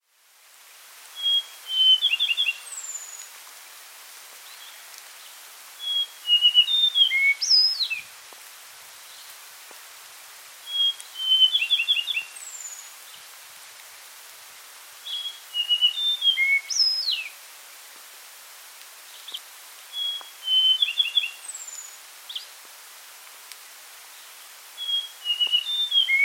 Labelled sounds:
Brown Scrub Robin (Cercotrichas signata)
- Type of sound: song
- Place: Tharfield (near Port Alfred), Eastern Cape, South Africa
- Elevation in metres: 20
- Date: 2020-08-22 10:26